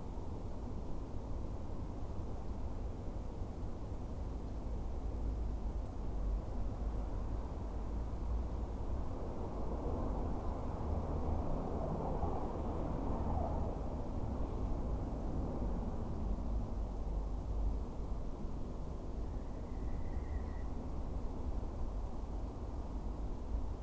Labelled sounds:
Western Barn Owl (Tyto alba)
- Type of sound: nocturnal flight call